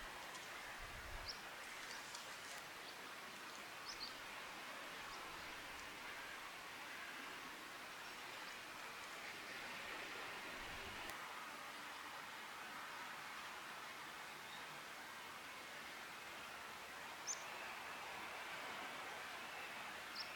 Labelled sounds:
Meadow Pipit (Anthus pratensis)